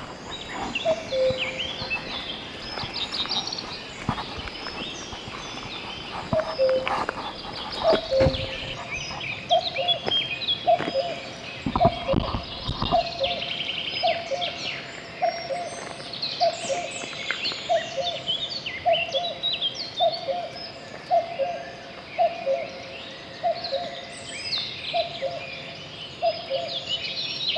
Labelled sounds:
Common Cuckoo (Cuculus canorus)